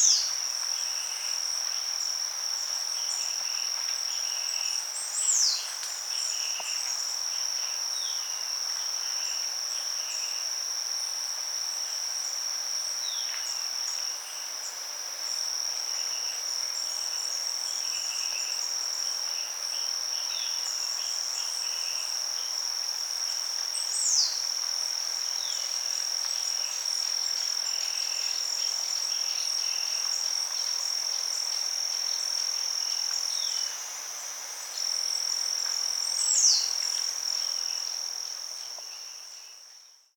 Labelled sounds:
Yellow-throated Tanager (Iridosornis analis)
- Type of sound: song